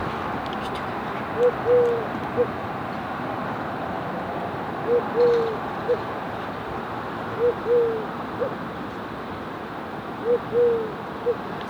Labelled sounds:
Eurasian Collared Dove (Streptopelia decaocto)
- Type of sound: song
- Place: Historic Arkansas Riverwalk (near Pueblo), Pueblo County, Colorado, United States
- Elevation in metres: 1400
- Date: 2017-08-18 08:45
- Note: An unseen Eurasian Collared-Dove up in a Colorado blue spruce along the Pueblo River Walk